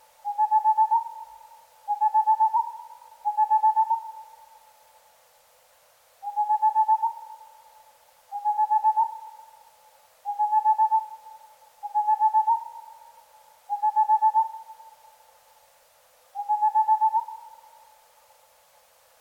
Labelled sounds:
Boreal Owl (Aegolius funereus)
- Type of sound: song